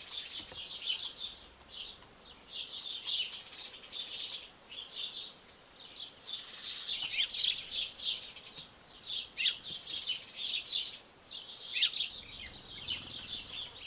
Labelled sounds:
House Sparrow (Passer domesticus)